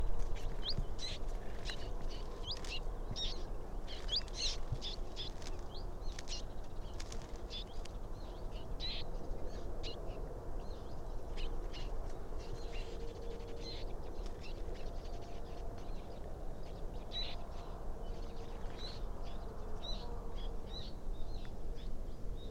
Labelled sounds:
Willow Warbler (Phylloscopus trochilus)
- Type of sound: call
- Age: juvenile
- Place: Ireland (near Ardanary), Wicklow, County Wicklow, Ireland
- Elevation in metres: 10
- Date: 2021-06-22 18:00